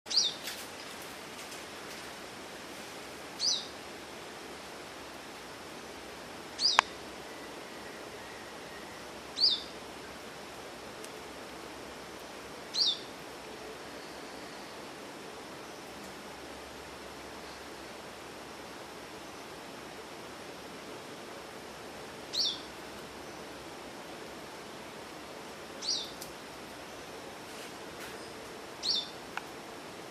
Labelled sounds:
Unicolored Antwren (Myrmotherula unicolor)
- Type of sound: call
- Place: Terra de Areia, Rio Grande do Sul, Brazil
- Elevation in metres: 20
- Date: 2011-07-16 15:00